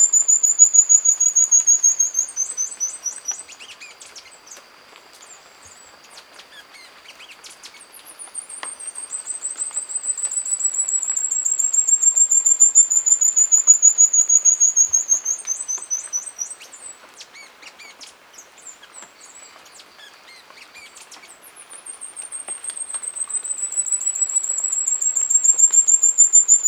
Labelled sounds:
Indigo Flowerpiercer (Diglossa indigotica)
- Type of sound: song